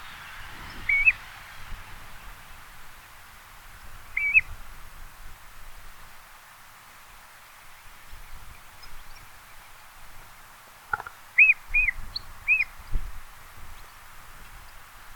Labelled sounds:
Common Ringed Plover (Charadrius hiaticula)
- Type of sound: alarm call
- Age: adult
- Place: Portrane, County Dublin, Ireland
- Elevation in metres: 0
- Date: 2021-06-19 19:30
- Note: Alarm/distraction call from adult to draw me away from nest, in dune system during breeding season (late June)